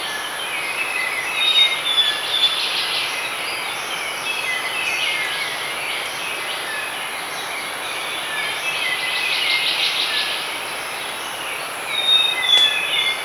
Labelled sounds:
Swynnerton's Robin (Swynnertonia swynnertoni)
- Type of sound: song
- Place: Vikongwa camp and general area, Ndundulu, Udzungwa Mts, Tanzania
- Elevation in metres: 1385
- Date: 2018-11-03 05:53
- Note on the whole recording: Volume increase and high pass filter applied using Audacity. Despite the noisy background (river) and the number of background species - I do feel it is rather easy to hear and pick out the distinct monotone melodic (but melancholic) three note song (spaced out with 5 to 7 seconds btw song sequences)